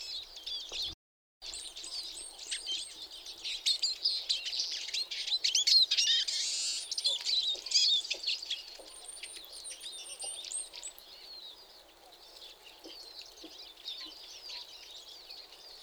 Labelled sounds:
Eurasian Siskin (Spinus spinus)